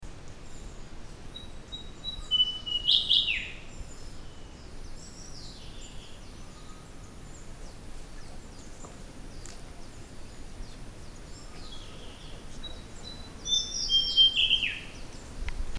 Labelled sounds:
Grey-bellied Tesia (Tesia cyaniventer)
- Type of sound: song
- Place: Eaglenest Wildlife Sanctuary, Arunachal Pradesh, India
- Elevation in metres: 1900
- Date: 2012-04-25 10:40